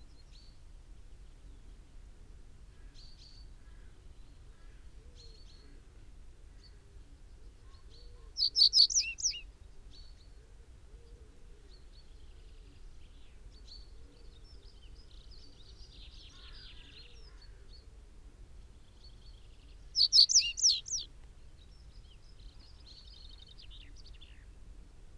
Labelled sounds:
Common Reed Bunting (Emberiza schoeniclus)
- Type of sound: song